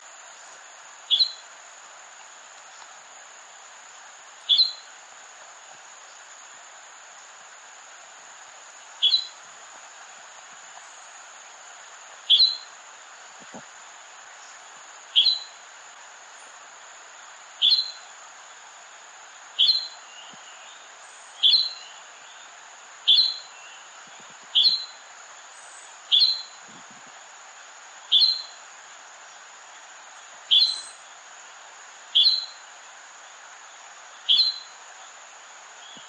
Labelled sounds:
Black-and-white Bulbul (Microtarsus melanoleucos)
- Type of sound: song
- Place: Kalimantan, Indonesia